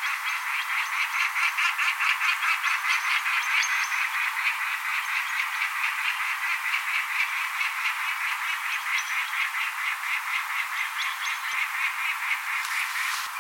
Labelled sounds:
Peregrine Falcon (Falco peregrinus)
- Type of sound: alarm call